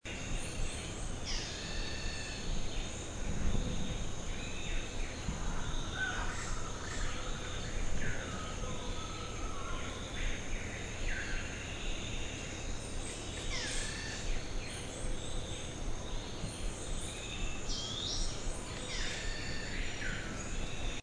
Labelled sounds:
McConnell's Flycatcher (Mionectes macconnelli)
- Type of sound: call
- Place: Belo Monte, left bank of Rio Xingu, Pará, Brazil
- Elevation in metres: 70
- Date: 2007-11-13 6:20